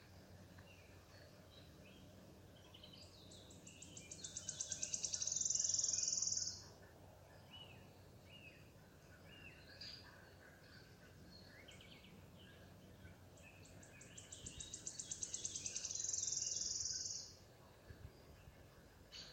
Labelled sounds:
Wood Warbler (Phylloscopus sibilatrix)
- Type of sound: song